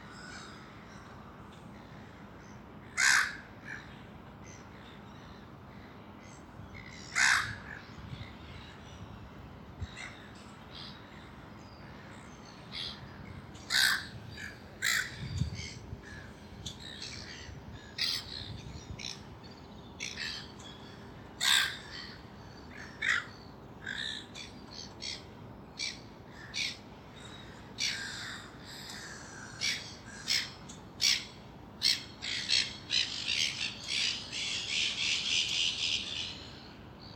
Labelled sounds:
Silver Gull (Chroicocephalus novaehollandiae)
- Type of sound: call